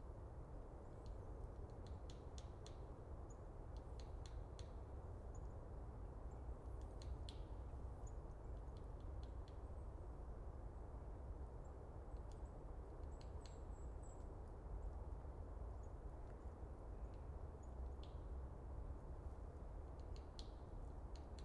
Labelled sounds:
Eurasian Nuthatch (Sitta europaea)
- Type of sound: hews hazelnut